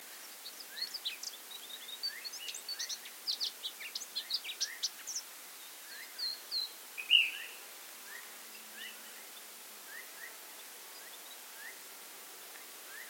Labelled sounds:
Lawrence's Goldfinch (Spinus lawrencei)
- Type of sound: call, song
- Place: Bill Williams River NWR, Arizona, United States
- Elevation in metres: 150
- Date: 2013-03-22 07:45
- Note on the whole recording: Song from a male perched in a short bush with a female and another LAGO of unknown sex. Mimicry is largely difficult to discern but includes House Sparrow?, Violet-green Swallow, House Finch, Audubon's Warbler, American Robin, California Thrasher?, Song Sparrow, Pine Siskin, and titmouse sp